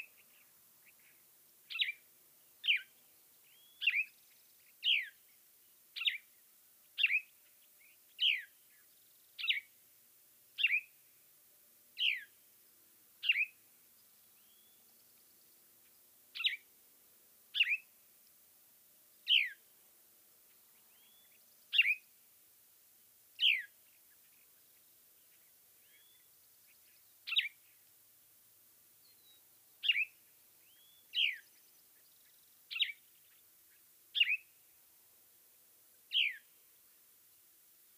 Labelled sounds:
Grey Vireo (Vireo vicinior)
- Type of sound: song